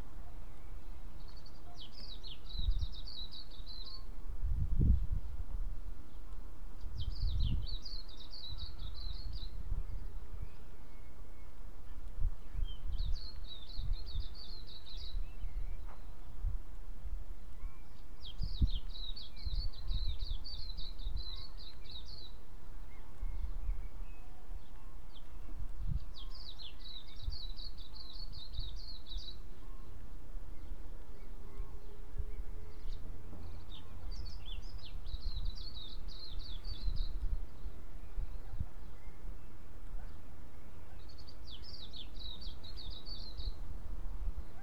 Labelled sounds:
Silvereye (Zosterops lateralis)
- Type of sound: song